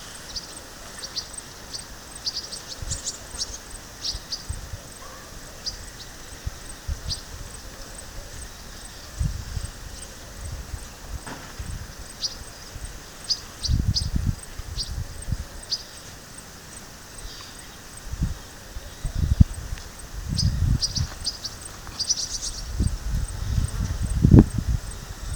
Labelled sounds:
Ethiopian Swallow (Hirundo aethiopica)